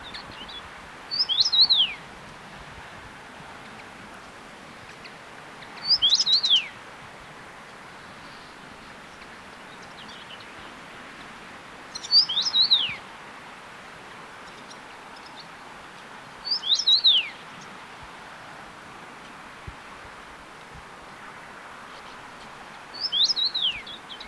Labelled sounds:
Common Rosefinch (Carpodacus erythrinus)
- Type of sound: song
- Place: Gedser Odde, Gedser Point, most southern point of Scandinavia, Denmark
- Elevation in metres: 8
- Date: 2014-05-30 05:27
- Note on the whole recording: Brown plumage bird singing - speculate if this could be a second year bird? Most of all because of the brown plumage but also because the song is still not perfected